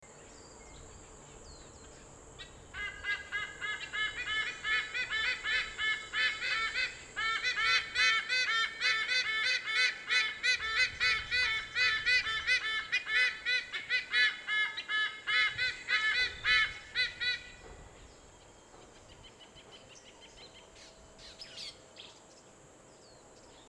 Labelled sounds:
White-bellied Sea Eagle (Haliaeetus leucogaster)
- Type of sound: call
- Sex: female, male
- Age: adult
- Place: Sungei Buloh Wetlands Reserve - Visitors Centre, Singapore
- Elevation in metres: 10
- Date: 2022-03-05 02:30